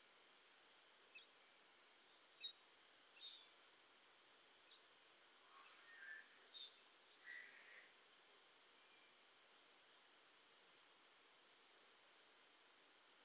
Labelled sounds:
Pied Falconet (Microhierax melanoleucos)